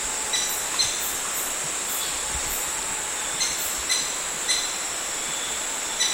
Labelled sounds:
Maroon Woodpecker (Blythipicus rubiginosus)
- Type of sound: call
- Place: Tabin Wildlife Preserve, Lahad Datu, Sabah, Malaysia
- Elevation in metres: 280
- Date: 2013-08-24 10:00